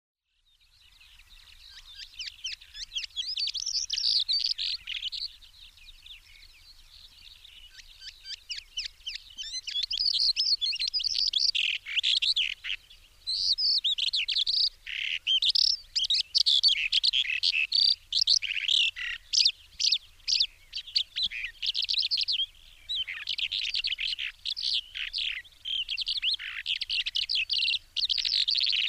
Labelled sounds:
Calandra Lark (Melanocorypha calandra)
- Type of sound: song
- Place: Taukum desert, Kazakhstan
- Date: 2023-05-26 05:00
- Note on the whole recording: Song during full display flight